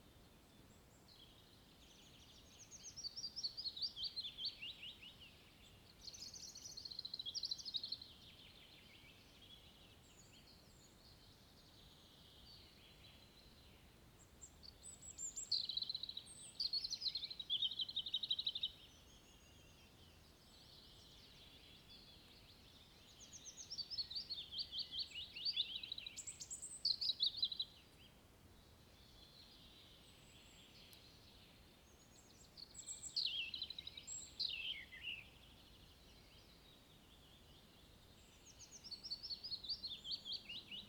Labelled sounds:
European Robin (Erithacus rubecula)
- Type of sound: song